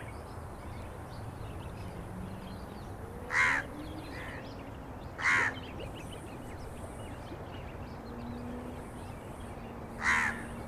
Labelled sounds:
House Crow (Corvus splendens)
- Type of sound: call